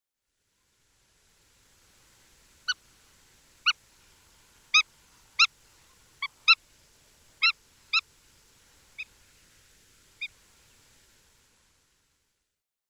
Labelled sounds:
Hudsonian Godwit (Limosa haemastica)
- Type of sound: alarm call
- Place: Estuario arroyo Maldonado, Maldonado, Argentina
- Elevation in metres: 1
- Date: 2005-02-17